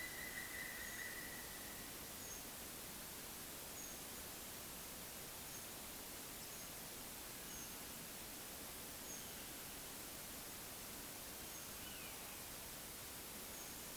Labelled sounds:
Grey-headed Woodpecker (Picus canus)
- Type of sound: song